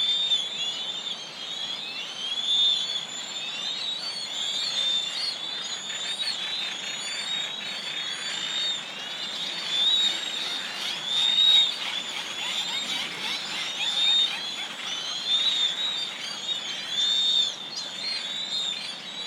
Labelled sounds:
Lesser Noddy (Anous tenuirostris)